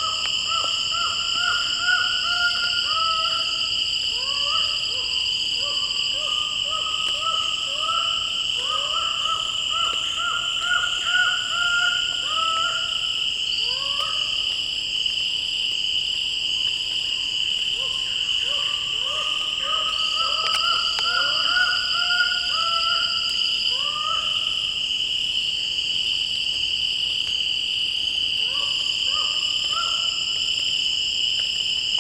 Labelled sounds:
Slaty-backed Forest Falcon (Micrastur mirandollei)
- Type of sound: duet